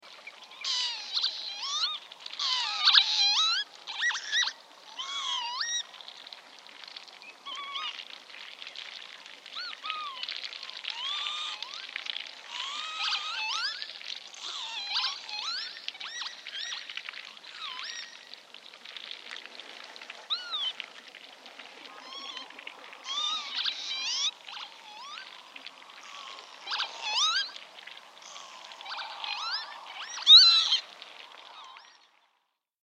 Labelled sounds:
Northern Lapwing (Vanellus vanellus)
- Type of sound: display call
- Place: Observatorio de Revellinos, Villafáfila, Zamora, Spain
- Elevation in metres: 700
- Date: 2023-02-16 20:00